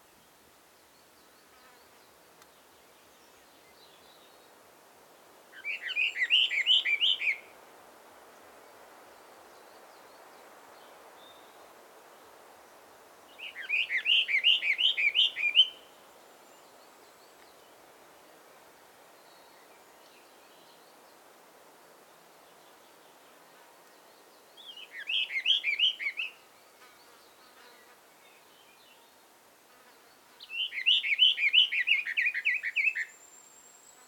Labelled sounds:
Western Orphean Warbler (Curruca hortensis)
- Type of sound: song